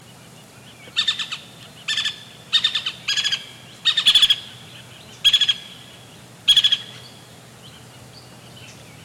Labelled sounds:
Golden-cheeked Woodpecker (Melanerpes chrysogenys)
- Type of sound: call
- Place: Playa de Oro Road, Colima, Mexico
- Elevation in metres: 0
- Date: 2002-03-28 11:00
- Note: ID certainty 100%. (Archiv. tape 143 side B track 2 seq. B)